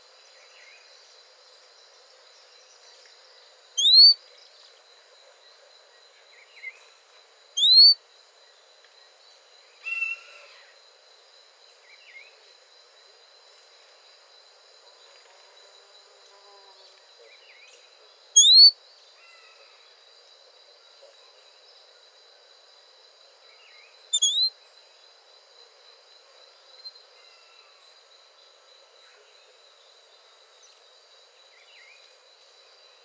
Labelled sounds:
White-browed Purpletuft (Iodopleura isabellae)
- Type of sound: call